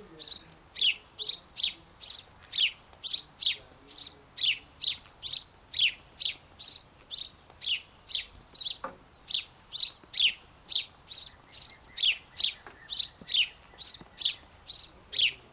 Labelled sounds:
House Sparrow (Passer domesticus)